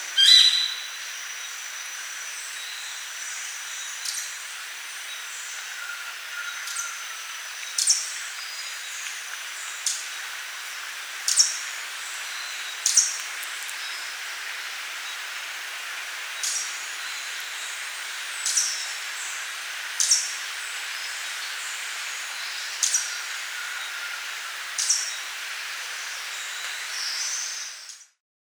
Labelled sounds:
White-tailed Sabrewing (Campylopterus ensipennis)
- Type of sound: song